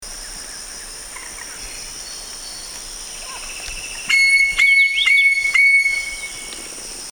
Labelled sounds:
Ringed Woodpecker (Celeus torquatus)
- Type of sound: song
- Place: Baures, Itenez, Beni Department, Bolivia
- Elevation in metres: 170
- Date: 2019-12-23 07:15